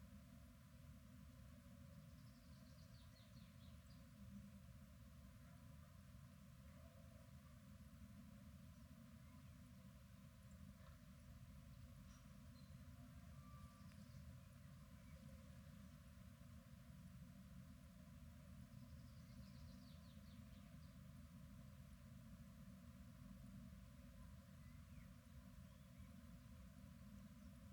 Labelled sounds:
Song Thrush (Turdus philomelos)